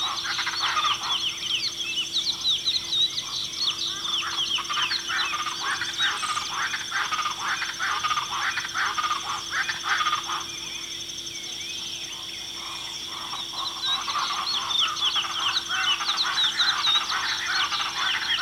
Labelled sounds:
Black-billed Seed Finch (Sporophila atrirostris)
- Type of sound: song